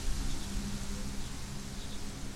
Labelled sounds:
Common Redpoll (Acanthis flammea)
- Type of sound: flight call
- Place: Noordwijkerhout, Noordwijkerhout, Zuid-Holland, Netherlands
- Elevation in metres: 10
- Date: 2020-09-27 10:30